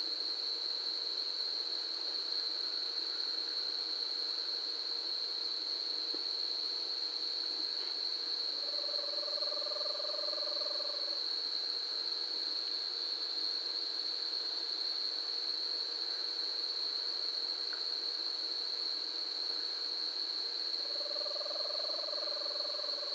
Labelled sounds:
Eastern Screech Owl (Megascops asio)
- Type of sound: call